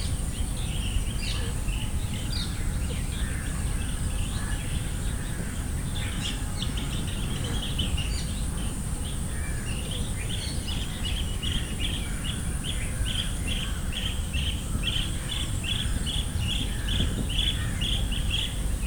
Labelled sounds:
Blue-tailed Bee-eater (Merops philippinus)
- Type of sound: call